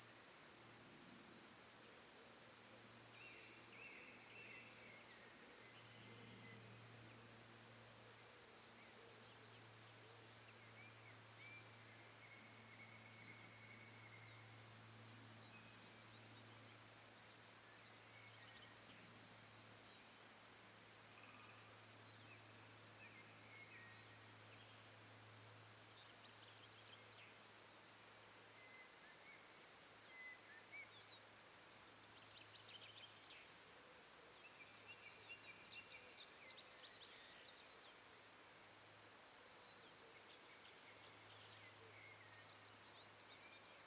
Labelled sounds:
Goldcrest (Regulus regulus)
- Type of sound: song
- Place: Wauchope Forest, Scottish Borders, United Kingdom
- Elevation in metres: 300
- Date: 2022-03-28 16:25